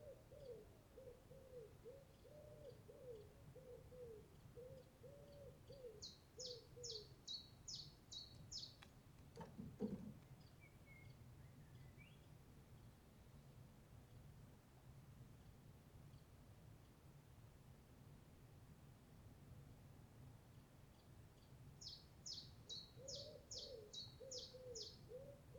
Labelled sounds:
Common Chiffchaff (Phylloscopus collybita)